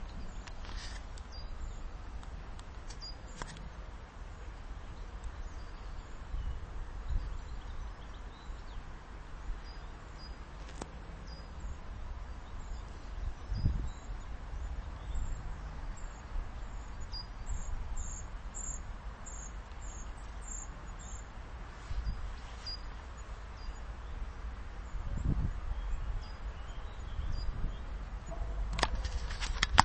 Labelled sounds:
Short-toed Treecreeper (Certhia brachydactyla)
- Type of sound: call, duet
- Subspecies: brachydactyla
- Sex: female, male
- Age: adult
- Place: Gmina Kęty (near Kęty), Powiat oświęcimski, Małopolskie, Poland
- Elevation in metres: 280
- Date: 2021-04-28 13:20
- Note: calls of a pair. mating/nest building